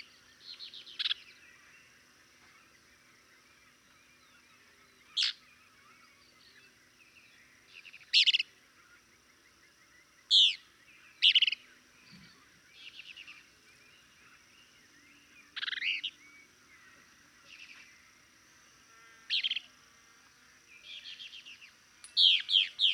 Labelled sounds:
Plain-crested Elaenia (Elaenia cristata)
- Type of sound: song